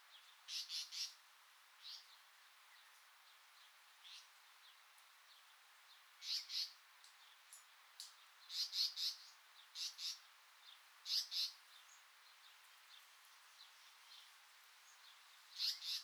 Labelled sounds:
Indian Paradise Flycatcher (Terpsiphone paradisi)
- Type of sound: call